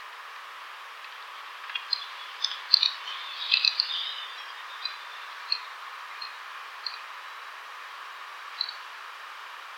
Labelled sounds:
Garganey (Spatula querquedula)
- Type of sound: nocturnal flight call
- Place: Plaça Vila VNG - Catalunya, Spain
- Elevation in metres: 20
- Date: 2021-03-31 05:16